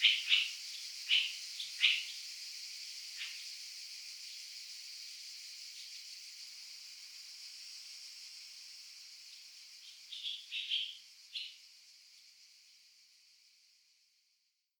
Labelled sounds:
Barn Swallow (Hirundo rustica)